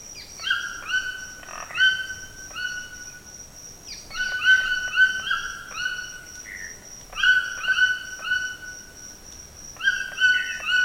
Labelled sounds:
White-throated Toucan (Ramphastos tucanus)
- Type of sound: song